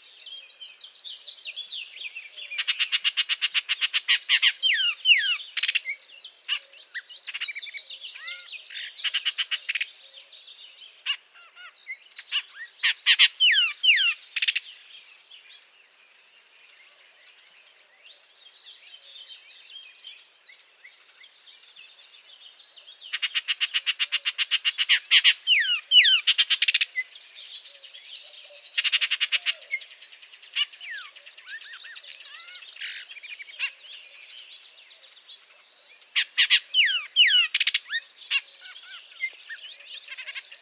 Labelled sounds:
Bullock's Oriole (Icterus bullockii)